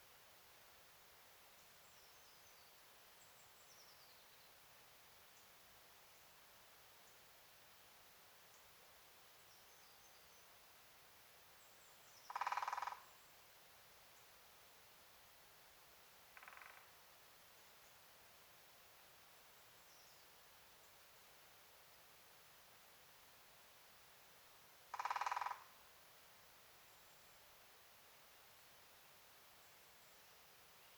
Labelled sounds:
Great Spotted Woodpecker (Dendrocopos major)